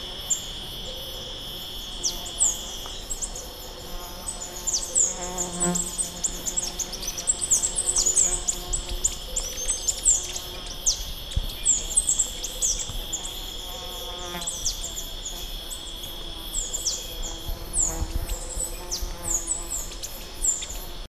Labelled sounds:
Gilt-edged Tanager (Tangara cyanoventris)
- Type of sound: flight call